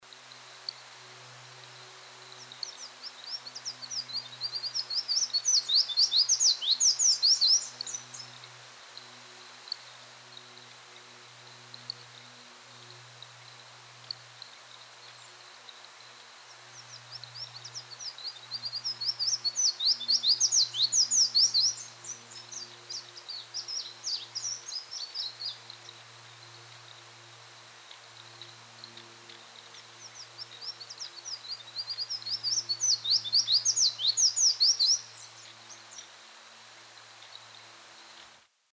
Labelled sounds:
Golden-fronted Whitestart (Myioborus ornatus)
- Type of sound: song
- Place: Finca La Carbonera (canon del rio Toche), Tolima, Colombia
- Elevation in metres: 2800
- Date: 1998-06-08 06:46